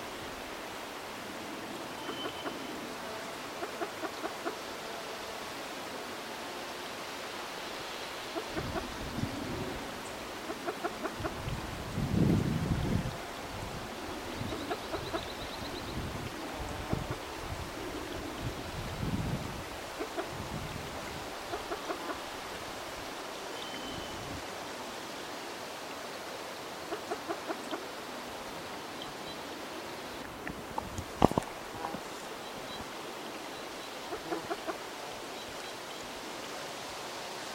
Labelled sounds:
Spruce Grouse (Canachites canadensis)
- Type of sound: alarm call